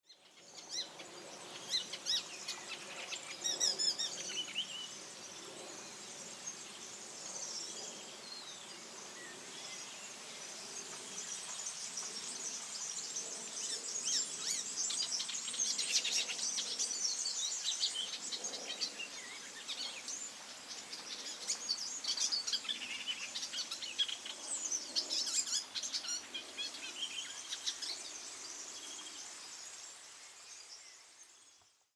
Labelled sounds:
Icterine Warbler (Hippolais icterina)
- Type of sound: song, (subsong?)
- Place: Foce del Tordino, TE, Italy
- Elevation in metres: 0
- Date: 2017-05-19 14:00